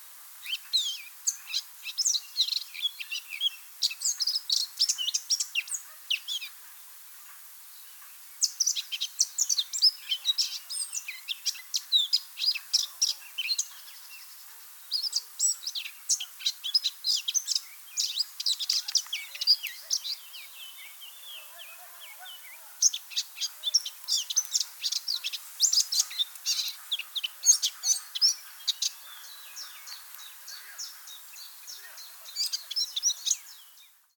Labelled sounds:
Eurasian Blackcap (Sylvia atricapilla)
- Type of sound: song